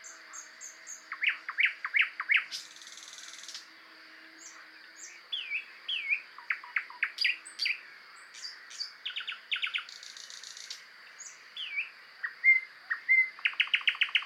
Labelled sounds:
Thrush Nightingale (Luscinia luscinia)
- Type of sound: song